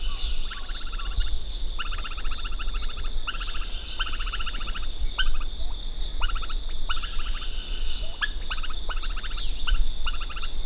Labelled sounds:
Spot-winged Wood Quail (Odontophorus capueira)
- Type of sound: call
- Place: Bandeira, Minas Gerais, Brazil
- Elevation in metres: 400
- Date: 2016-09-30 07:00